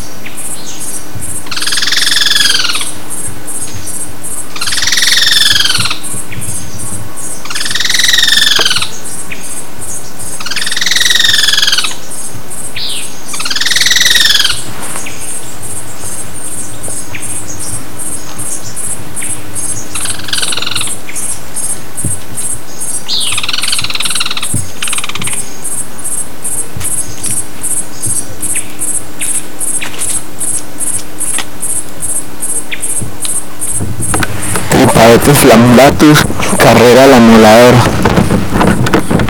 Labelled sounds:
Flammulated Treehunter (Thripadectes flammulatus)
- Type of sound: song